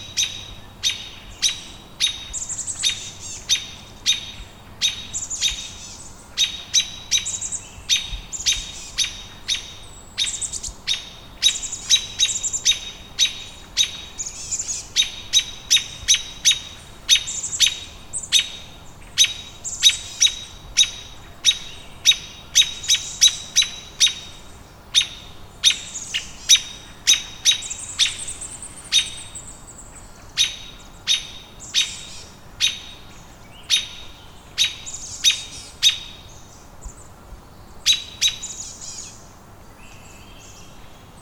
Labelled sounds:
Chestnut-backed Chickadee (Poecile rufescens)
- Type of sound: call